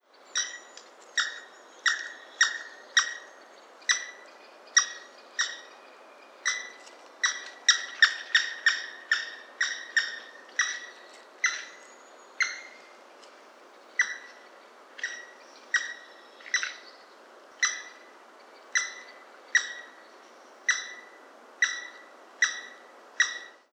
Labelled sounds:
Grey-headed Woodpecker (Picus canus)
- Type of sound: call
- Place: Överrödå, Umeå, Västerbottens län, Sweden
- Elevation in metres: 280
- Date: 2021-11-10 09:00